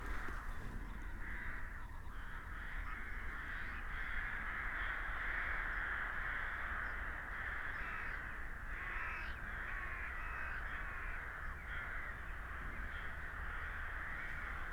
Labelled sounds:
Rook (Corvus frugilegus)
- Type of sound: call, flight call
- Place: Ryedale District (near Helperthorpe), North Yorkshire, England, United Kingdom
- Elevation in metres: 100
- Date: 2016-01-21 09:30
- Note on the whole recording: Rook flock calls ... not filtered ... parabolic ... background noise